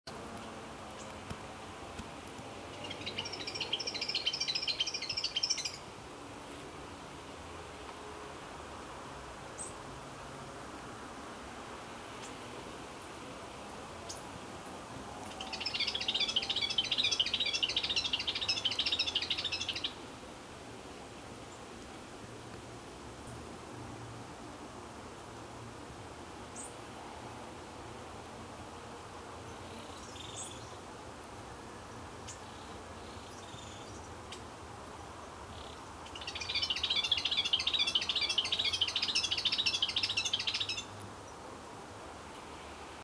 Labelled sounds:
Scarlet-bellied Mountain Tanager (Anisognathus igniventris)
- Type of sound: song
- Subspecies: lunulatus
- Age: adult
- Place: Cajicá, Cajicá, Cundinamarca, Colombia
- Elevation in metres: 2600
- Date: 2020-08-12 11:30